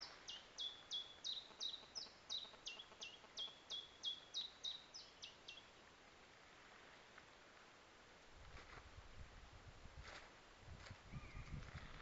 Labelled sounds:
Common Chiffchaff (Phylloscopus collybita)
- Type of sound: song
- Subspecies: abietinus
- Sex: male
- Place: Zvenigovsky District, Mari El Republic, Russian Federation
- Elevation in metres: 120
- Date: 2013-05-04 11:00